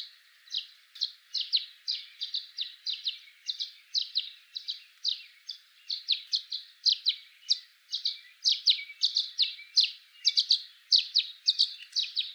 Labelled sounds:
Violet-green Swallow (Tachycineta thalassina)
- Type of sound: song